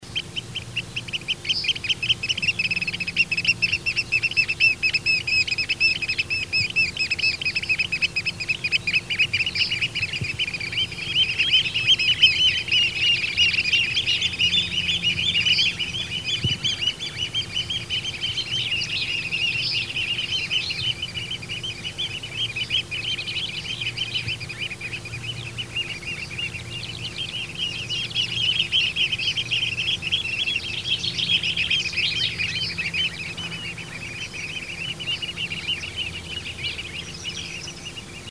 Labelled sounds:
Eurasian Oystercatcher (Haematopus ostralegus)
- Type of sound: songs of group of 3 birds
- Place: Samsø, Denmark
- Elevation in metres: 15
- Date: 1983-04-22
- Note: Tape ref. B_567-575